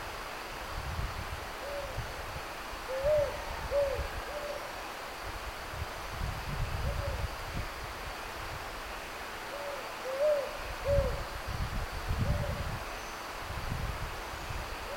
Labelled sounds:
Mindanao Hawk-Owl (Ninox spilocephala)
- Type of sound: song